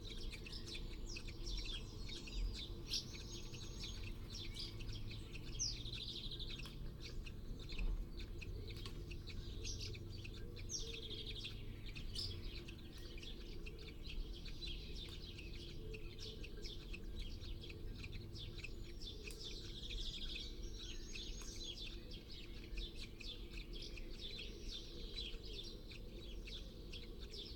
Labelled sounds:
Common House Martin (Delichon urbicum)